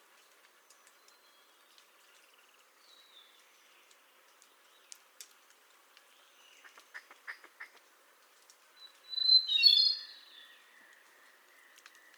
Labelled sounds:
White-tailed Robin (Myiomela leucura)
- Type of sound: song